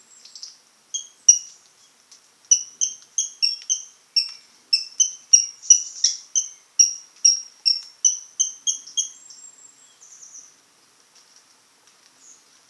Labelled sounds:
Water Rail (Rallus aquaticus)
- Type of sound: alarm call, call
- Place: Armorique Natural Regional Park (near Ouessant), Finistère, Bretagne, France
- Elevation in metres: 30
- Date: 2021-11-11 08:00